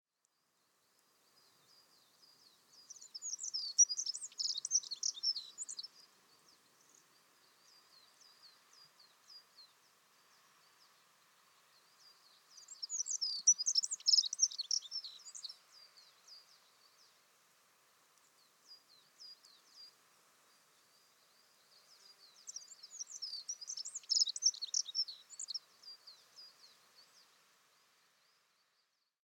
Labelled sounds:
Dunnock (Prunella modularis)
- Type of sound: song
- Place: Pallars Sobirà (near Lladorre), Lleida, Catalunya, Spain
- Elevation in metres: 2000
- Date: 2021-05-09 13:00